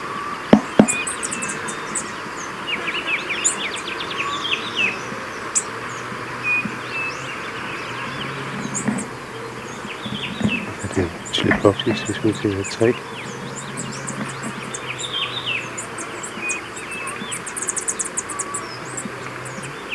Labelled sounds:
Rufous-chested Tanager (Thlypopsis ornata)
- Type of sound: call